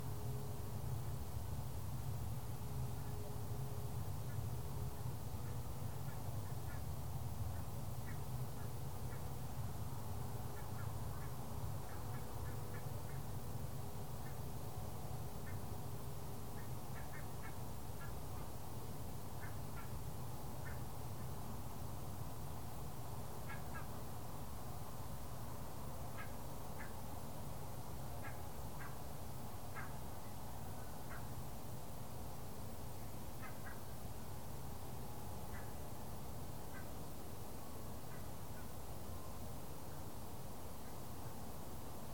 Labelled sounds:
Barnacle Goose (Branta leucopsis)
- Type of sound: nocturnal flight call
- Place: Amersfoort, Graaf Janlaan, Utrecht, Netherlands
- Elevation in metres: 10
- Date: 2019-02-14 20:30